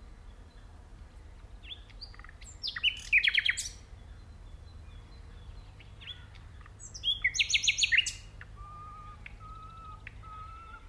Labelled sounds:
Common Nightingale (Luscinia megarhynchos)
- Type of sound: song